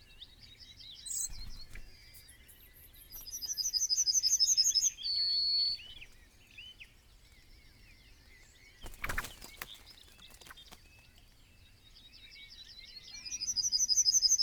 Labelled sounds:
Yellowhammer (Emberiza citrinella)
- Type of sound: song